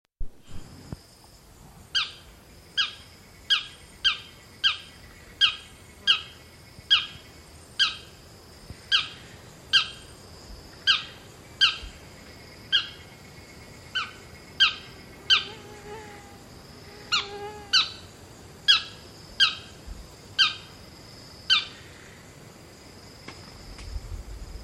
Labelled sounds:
Saffron-crested Tyrant-Manakin (Neopelma chrysocephalum)
- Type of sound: call
- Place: Allpahuayo-Mishana Reserve, Loreto, Peru
- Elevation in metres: 100
- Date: 2006-01-13
- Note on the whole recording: first calls, then a number of buzzy whirry sounds. score for latter